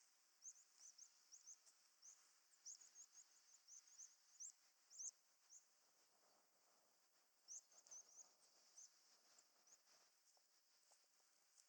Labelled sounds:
Water Pipit (Anthus spinoletta)
- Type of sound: flight call
- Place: Tarragonès (near Vilaseca), Tarragona, Cataluña, Spain
- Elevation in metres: 20
- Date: 2019-11-23 09:30